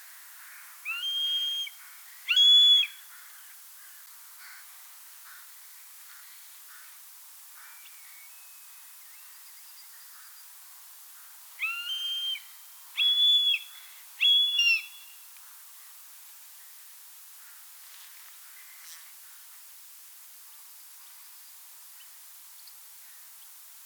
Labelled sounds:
Common Buzzard (Buteo buteo)
- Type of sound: call
- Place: little forest, Egelsee (near Memming), Hofstetten, Landsberg am Lech, Upper Bavaria, Bavaria, Germany
- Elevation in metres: 650
- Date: 2022-07-27 10:35